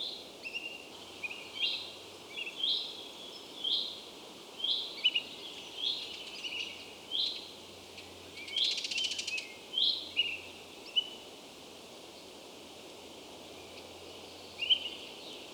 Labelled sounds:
Booted Eagle (Hieraaetus pennatus)